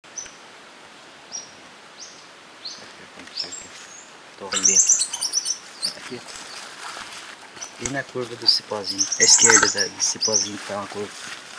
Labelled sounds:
Sao Paulo Tyrannulet (Phylloscartes paulista)
- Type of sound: song
- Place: PE Intervales, Ribeirao Grande, São Paulo, Brazil
- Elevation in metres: 950
- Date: 2018-09-12 16:15